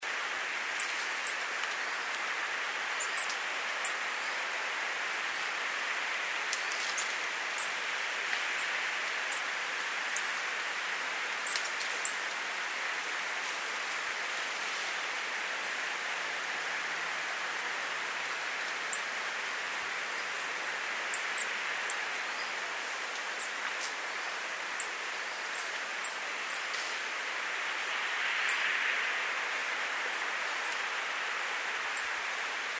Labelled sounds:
White-browed Hemispingus (Kleinothraupis auricularis)
- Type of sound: call
- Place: Reserva Tapichalaca, Valladolid, Zamora-Chinchipe, Ecuador
- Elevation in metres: 2500
- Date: 2001-09-23 16:30